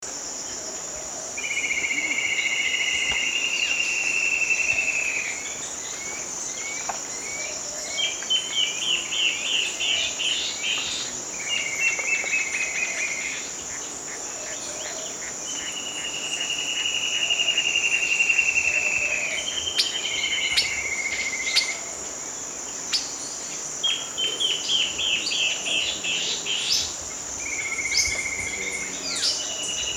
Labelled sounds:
White-browed Antbird (Myrmoborus leucophrys)
- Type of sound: song
- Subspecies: leucophrys
- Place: Rio Javarí, AM. Reserva Natural Palmarí, Brazil
- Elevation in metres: 80
- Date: 2020-09-21 08:00